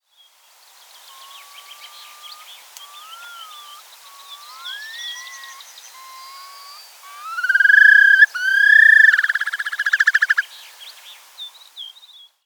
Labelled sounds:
Eurasian Whimbrel (Numenius phaeopus)
- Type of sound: song
- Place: Järpen, Åre Municipality, Jämtlands län, Sweden
- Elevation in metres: 320
- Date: 2015-05-17 13:00